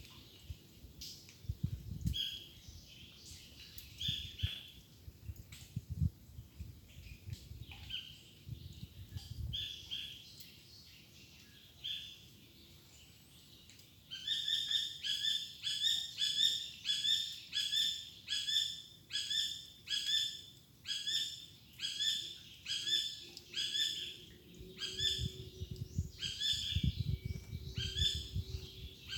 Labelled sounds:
Torresian Kingfisher (Todiramphus sordidus)
- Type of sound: call
- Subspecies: sordidus
- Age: adult
- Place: East Point, Darwin Municipality, Northern Territory, Australia
- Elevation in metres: 20
- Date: 2021-10-10 13:18